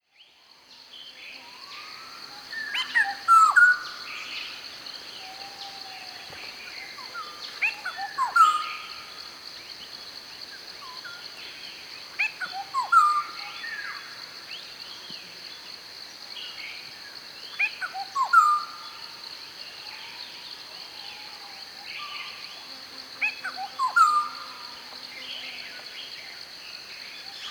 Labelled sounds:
Black-hooded Oriole (Oriolus xanthornus)
- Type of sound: song
- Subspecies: xanthornus
- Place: Thikhong Substation, Thung Yai Naresuan Wildlife Sanctuary, Thailand
- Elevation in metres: 800
- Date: 2017-04-17 08:00
- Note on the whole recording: Singing bird was interrupted by three rambunctious Black Bulbuls midway through the recording